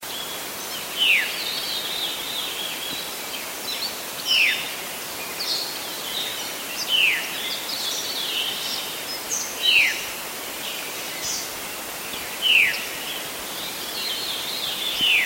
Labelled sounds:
Veery (Catharus fuscescens)
- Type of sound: call, song
- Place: Martin Hugh Macguire Hemlocks BCA, Clarence Fahnestock Memorial SP, New York, United States
- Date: 2013-06-22 5:20